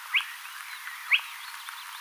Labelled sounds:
Spotted Crake (Porzana porzana)
- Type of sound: song
- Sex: male
- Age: adult
- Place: Bovenmeent (near Hilversum), Hilversum, Noord-Holland, Netherlands
- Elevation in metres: 0
- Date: 2021-05-26 21:00